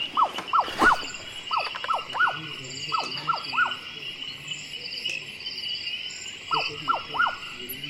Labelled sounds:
Freckled Nightjar (Caprimulgus tristigma)
- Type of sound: song
- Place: Lake Mburo National Park, Uganda
- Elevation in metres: 1300
- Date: 2019-01-15 19:00